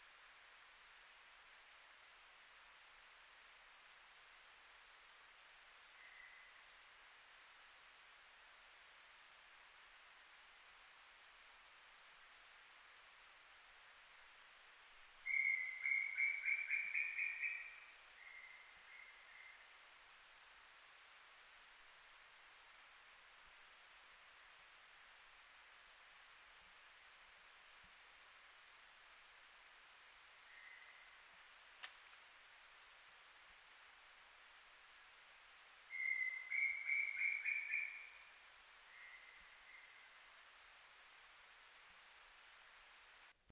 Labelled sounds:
Brown Tinamou (Crypturellus obsoletus)
- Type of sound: song